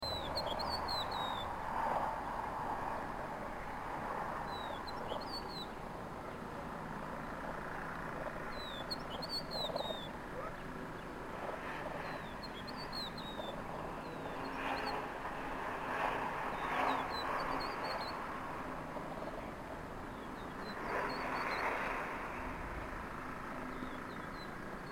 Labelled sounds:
Crested Lark (Galerida cristata)
- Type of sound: song
- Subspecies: longirostris
- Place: Santorini (near Oía), Southern Aegean, Decentralized Administration of the Aegean, Greece
- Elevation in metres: 120
- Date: 2019-02-22 16:00